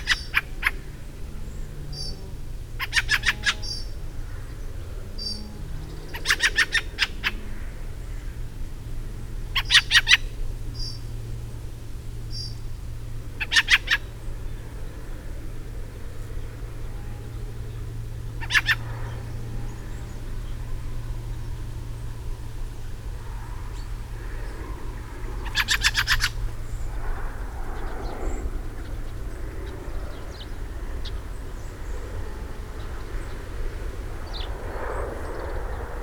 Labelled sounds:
Fieldfare (Turdus pilaris)
- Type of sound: call